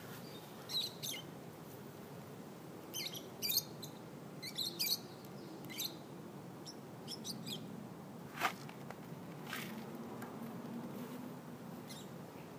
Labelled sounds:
Rosy-faced Lovebird (Agapornis roseicollis)
- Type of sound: call
- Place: Phoenix, Maricopa County, Arizona, United States
- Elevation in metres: 340
- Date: 2012-09-14 15:11